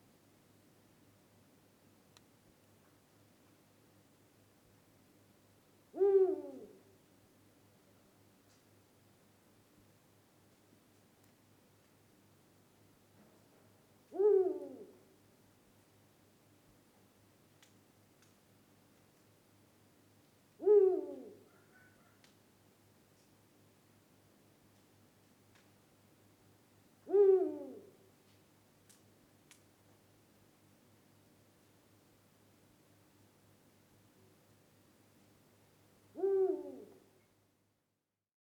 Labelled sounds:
Eurasian Eagle-Owl (Bubo bubo)
- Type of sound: song